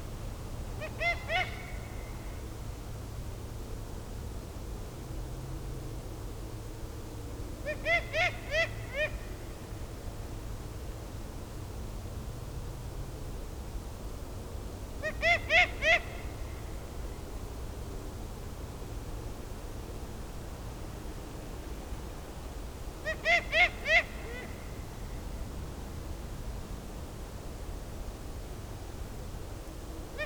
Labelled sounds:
Eurasian Eagle-Owl (Bubo bubo)
- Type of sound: alarm call